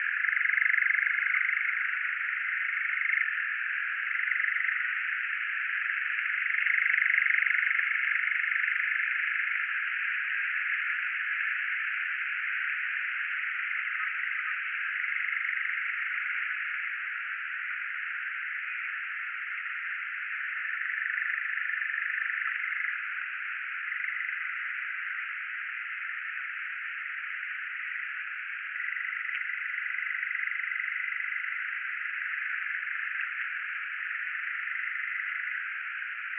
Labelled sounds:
European Nightjar (Caprimulgus europaeus)
- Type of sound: song
- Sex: male
- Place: A Coruña (near Oleiros), A Coruña, Galicia, Spain
- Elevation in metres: 30
- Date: 2015-06-30 23:30